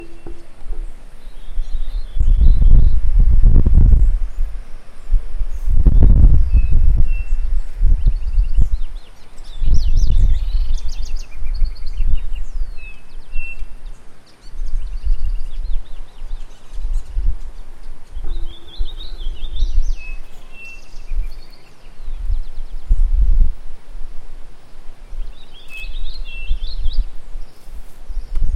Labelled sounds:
Striped Cuckoo (Tapera naevia)
- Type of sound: song
- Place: Angostura, Antioquia, Colombia
- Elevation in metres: 1900
- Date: 2016-04-08 04:00
- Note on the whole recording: One individual perched in a branch exposed of a tree of Miconia sp at forest edge. An adult , plumage in a good condition